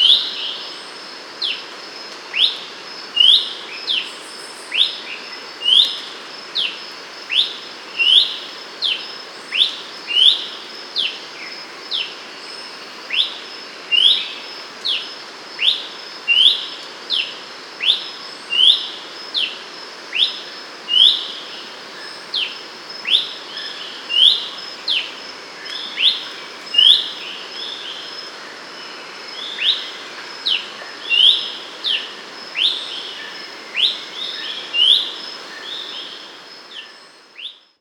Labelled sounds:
Horsfield's Babbler (Malacocincla sepiaria)
- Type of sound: song